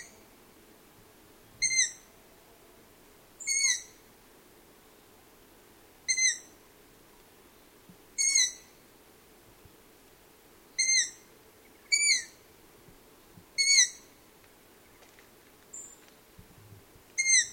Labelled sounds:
Long-eared Owl (Asio otus)
- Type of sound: begging call